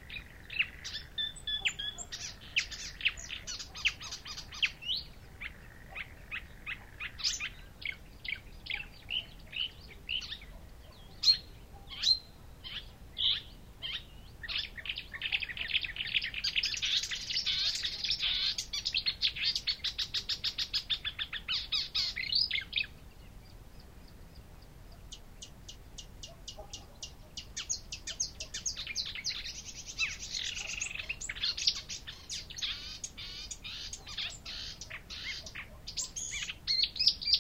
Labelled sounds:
Marsh Warbler (Acrocephalus palustris)
- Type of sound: song